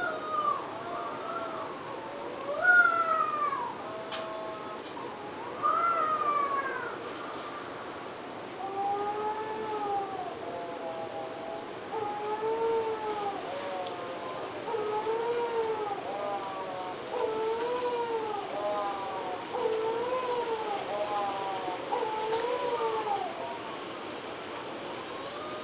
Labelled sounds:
Wedge-tailed Shearwater (Ardenna pacifica)
- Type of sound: song